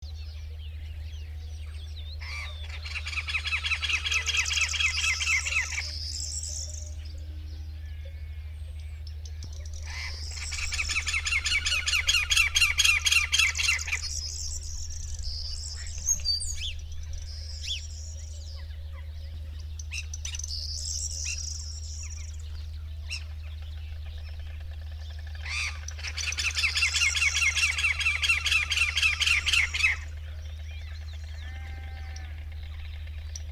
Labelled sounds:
Great Spotted Cuckoo (Clamator glandarius)
- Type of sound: song
- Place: Tierra de Trujillo (near La Aldea del Obispo), Cáceres, Extremadura, Spain
- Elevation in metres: 420
- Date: 2012-04-01 19:30